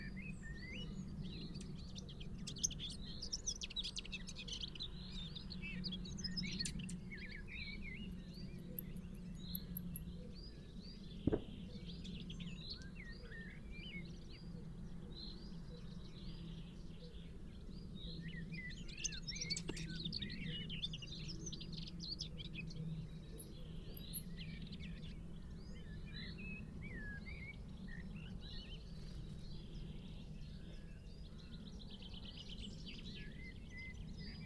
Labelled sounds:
Lesser Whitethroat (Curruca curruca)
- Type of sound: song
- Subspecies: curruca
- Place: Ryedale District, (near West Lutton), North Yorkshire, England, United Kingdom
- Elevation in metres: 100
- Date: 2019-05-01 07:31